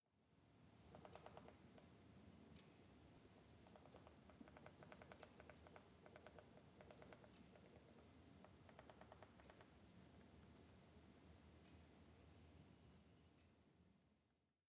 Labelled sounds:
Lesser Spotted Woodpecker (Dryobates minor)
- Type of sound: foraging sound
- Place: Naturpark Stromberg-Heuchelberg, Baden-Württemberg, Germany
- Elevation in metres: 360
- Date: 2018-03-20 17:35
- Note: Foraging high up in deciduous trees. Mixed forest, mainly deciduous. High-pass filter 75 Hz 48 dB